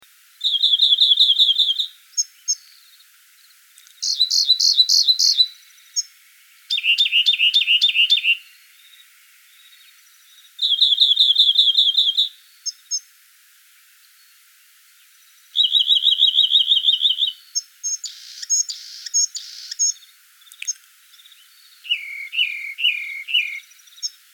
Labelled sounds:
Rock Wren (Salpinctes obsoletus)
- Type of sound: song
- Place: United States Rabbit Valley, Mesa Co., Colorado, United States
- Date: 2007-05-10 05:20